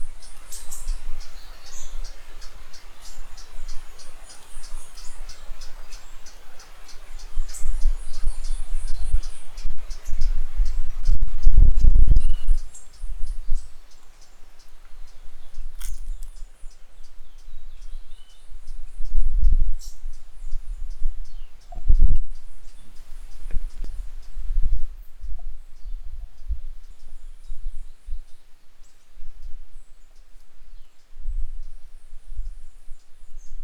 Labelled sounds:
Rufous-tailed Hummingbird (Amazilia tzacatl)
- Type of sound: song
- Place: Río Mulaba, Santa Fe, Provincia de Veraguas, Panama
- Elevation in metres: 340
- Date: 2019-02-21 10:45